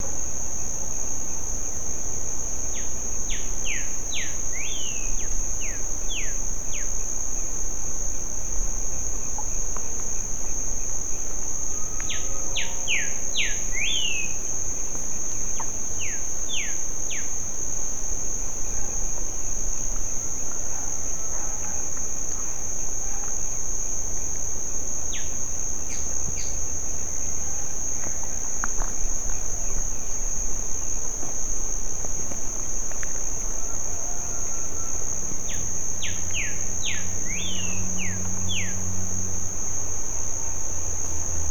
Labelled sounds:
Streaked Saltator (Saltator striatipectus)
- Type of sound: song
- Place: DMI Bosque seco del chicamocha, Soatá, Boyacá, Colombia
- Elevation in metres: 1800
- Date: 2019-05-04 14:20